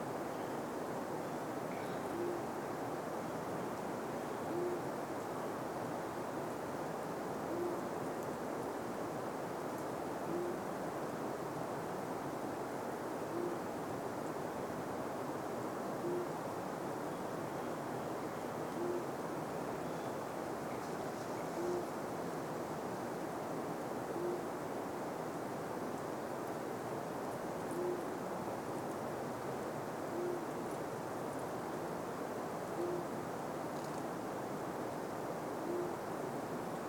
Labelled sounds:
Long-eared Owl (Asio otus)
- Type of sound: song